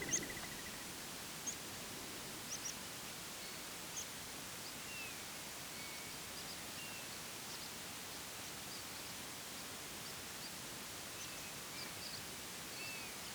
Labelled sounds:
Meadow Pipit (Anthus pratensis)